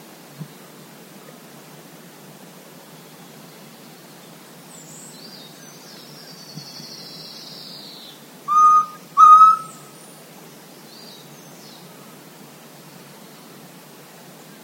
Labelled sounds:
White-throated Antpitta (Grallaria albigula)
- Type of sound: song